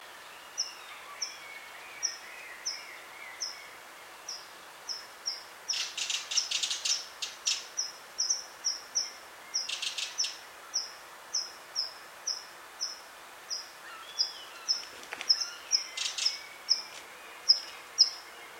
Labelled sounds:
Tree Pipit (Anthus trivialis)
- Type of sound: alarm call, call
- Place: Straumsbukta SNI, Norway
- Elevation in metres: 10
- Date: 2018-07-09 02:30